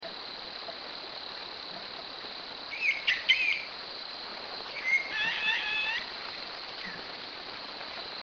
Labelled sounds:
Blue-bellied Parrot (Triclaria malachitacea)
- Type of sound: song
- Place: Lajeado Alto, Parque Nacional da Serra do Itajaí, Guabiruba/Blumenau, Santa Catarina, Brazil
- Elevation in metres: 750
- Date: 2007-06-11